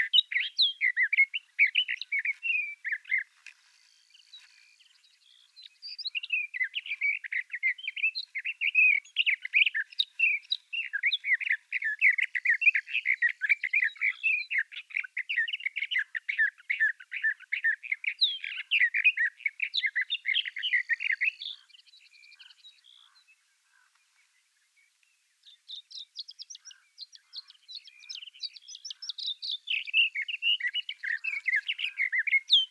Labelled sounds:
Sage Thrasher (Oreoscoptes montanus)
- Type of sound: song